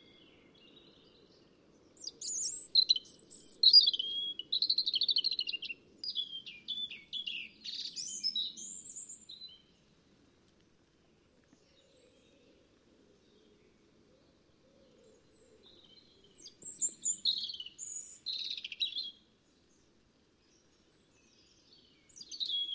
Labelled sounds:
European Robin (Erithacus rubecula)
- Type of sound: song